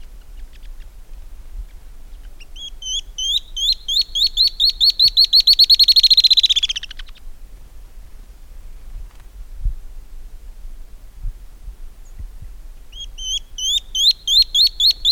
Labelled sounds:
Vilcabamba Thistletail (Asthenes vilcabambae)
- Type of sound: song